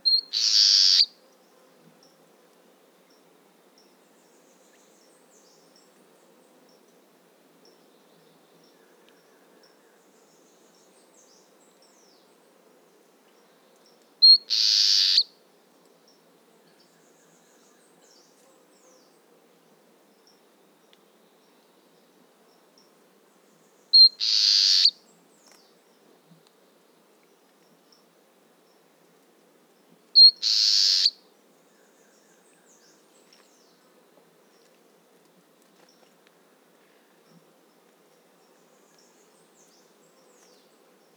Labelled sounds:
Ochre-rumped Antbird (Drymophila ochropyga)
- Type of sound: song